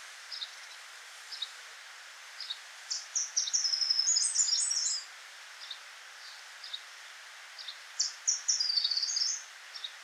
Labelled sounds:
Purple-banded Sunbird (Cinnyris bifasciatus)
- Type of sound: song